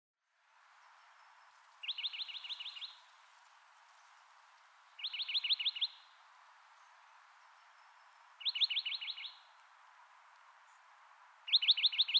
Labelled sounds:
Oak Titmouse (Baeolophus inornatus)
- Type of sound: call, song
- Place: Kitchen Creek Rd, south section, Cleveland National Forest, San Diego County, California, United States
- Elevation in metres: 1300
- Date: 2013-04-05 09:02